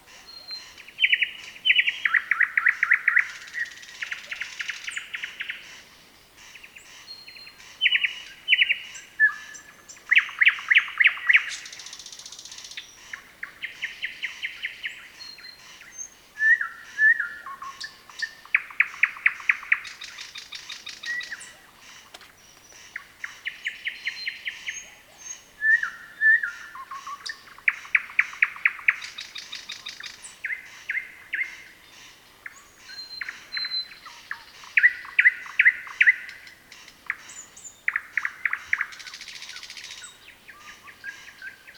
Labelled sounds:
Thrush Nightingale (Luscinia luscinia)
- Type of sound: song